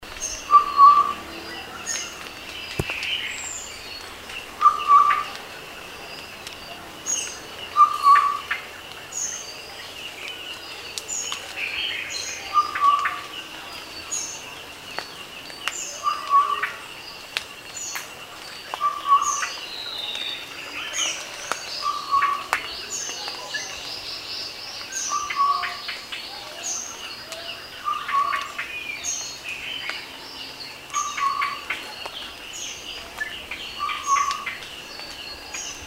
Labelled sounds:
Tropical Boubou (Laniarius major)
- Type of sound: duet, song
- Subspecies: major
- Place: Mankon Sacred Forest, Mankon, Cameroon
- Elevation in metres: 1300
- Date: 2012-04-03